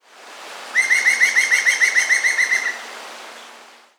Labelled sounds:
Iberian Green Woodpecker (Picus sharpei)
- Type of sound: song
- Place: Cazeaux-de-Larboust, Haute-Garonne, Occitanie, France
- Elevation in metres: 1100
- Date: 2018-06-09 12:45